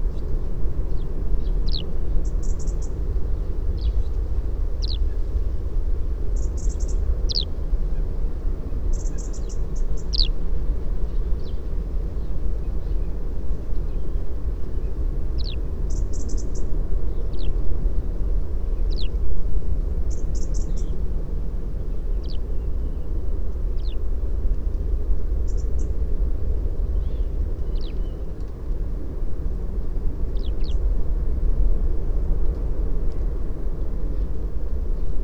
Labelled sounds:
Eurasian Skylark (Alauda arvensis)
- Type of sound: flight call